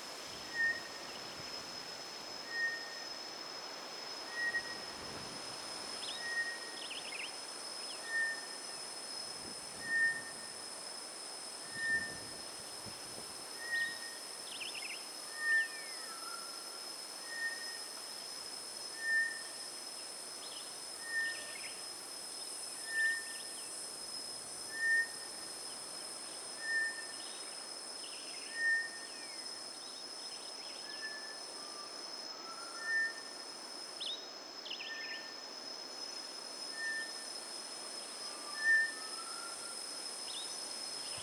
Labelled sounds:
Southern Boubou (Laniarius ferrugineus)
- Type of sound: song